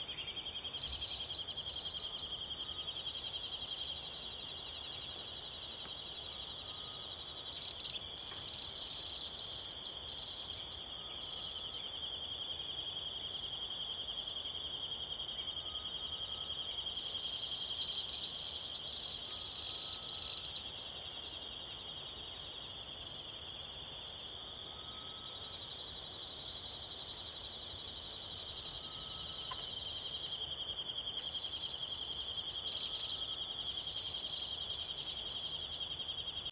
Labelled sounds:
House Swift (Apus nipalensis)
- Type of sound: call
- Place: Qushi Town, Baoshan, Yunnan, China
- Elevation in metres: 1600
- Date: 2022-05-19 8:57